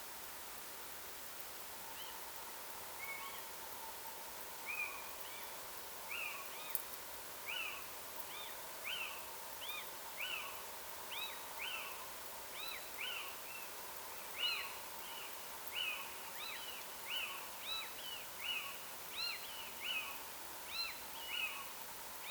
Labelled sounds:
Little Owl (Athene noctua)
- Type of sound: call, song
- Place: Villepreux, Yvelines, Île-de-France, France
- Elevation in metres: 80
- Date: 2020-03-19 00:00